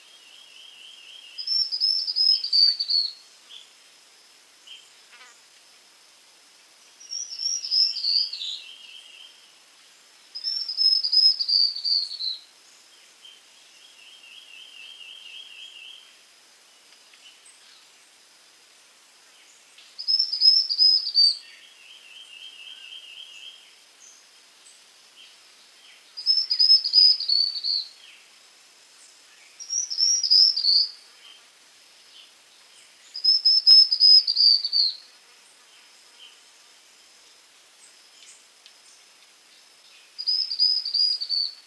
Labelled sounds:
Squamate Antbird (Myrmoderus squamosus)
- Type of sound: song